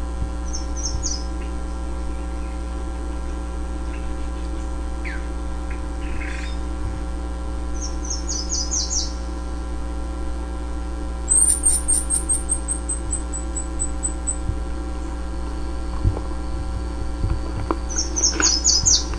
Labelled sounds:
Band-tailed Fruiteater (Pipreola intermedia)
- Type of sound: song?